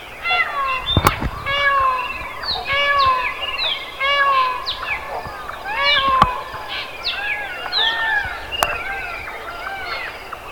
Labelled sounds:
Indian Peafowl (Pavo cristatus)
- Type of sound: call
- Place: Nepal Royal Chitwan NP, Temple Tiger Lodge, Nepal
- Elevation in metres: 160
- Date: 1999-03-19